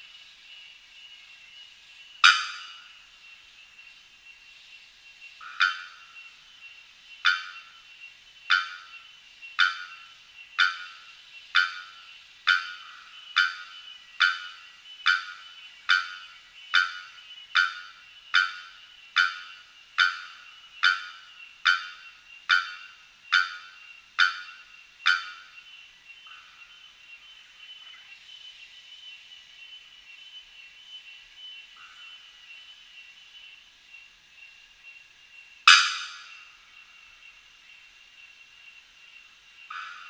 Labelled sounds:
Bearded Bellbird (Procnias averano)
- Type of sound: song